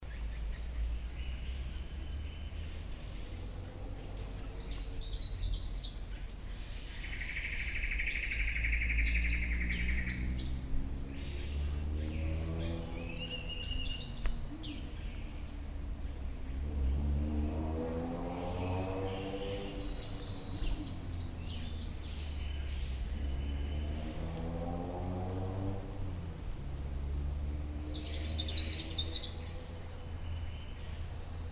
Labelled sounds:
Large-billed Scrubwren (Sericornis magnirostra)
- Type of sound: song
- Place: Wongabel, Tablelands Regional, Queensland, Australia
- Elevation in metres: 800
- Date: 2010-10-06 10:00